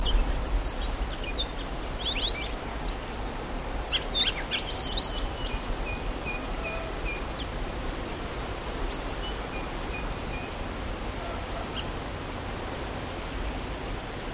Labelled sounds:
Speckled Warbler (Pyrrholaemus sagittatus)
- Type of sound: song
- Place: NSW, Black Yamma State Forest, Australia
- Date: 1999-12-31